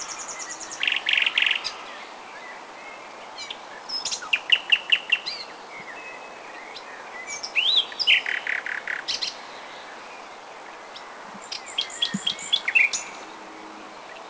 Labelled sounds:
Common Nightingale (Luscinia megarhynchos)
- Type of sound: song